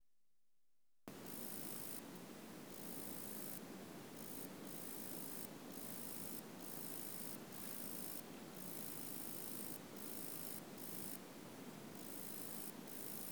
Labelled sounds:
Anelytra fastigata
- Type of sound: calling song
- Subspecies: fastigata
- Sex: male
- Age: adult
- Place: Chiang Mai, Doi Suthep-Pui, Thailand
- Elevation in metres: 1100
- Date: 1995-06-14 21:00
- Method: studio recording